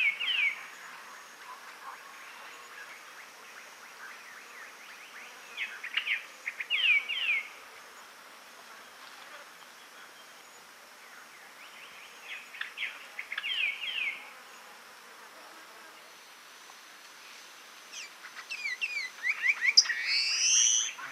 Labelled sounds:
Blue-grey Saltator (Saltator coerulescens)
- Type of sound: song